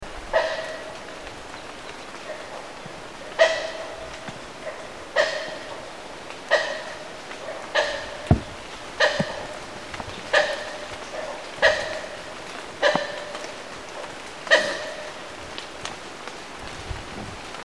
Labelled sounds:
Rufous-necked Hornbill (Aceros nipalensis)
- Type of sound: call
- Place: Namdapha National Park, Changlang District, Arunachal Pradesh, India
- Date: 1998-01-02